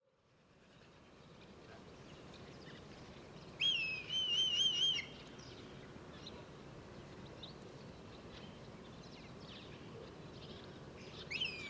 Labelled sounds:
Red Kite (Milvus milvus)
- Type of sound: call, flight call
- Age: adult
- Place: La Moraña (near Tornadizos de Arévalo), Ávila, Castilla y León, Spain
- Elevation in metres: 850
- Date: 2022-12-06 13:30
- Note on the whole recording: Group of birds flying over a little carrion. Some were perched on pine trees and others on the ground eating